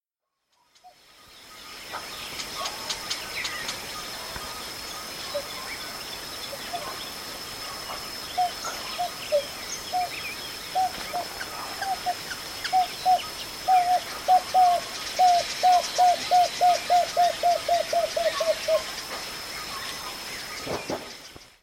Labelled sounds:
Emerald-spotted Wood Dove (Turtur chalcospilos)
- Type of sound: song
- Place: Shaw Park, Bathurst District, Eastern Cape, South Africa
- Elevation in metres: 70
- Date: 2016-11-08 10:28
- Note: Rather unusual call coming from an individual bird that I have heard and seen at this spot on several occasions. This voice defect sounds rather like an Eastern Bronze-naped Pigeon!